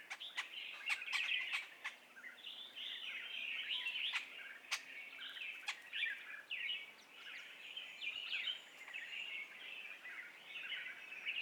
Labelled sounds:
Mauritius Bulbul (Hypsipetes olivaceus)
- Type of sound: call